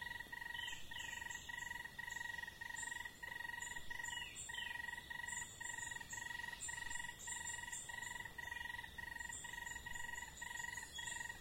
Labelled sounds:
Tatama Tapaculo (Scytalopus alvarezlopezi)
- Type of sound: song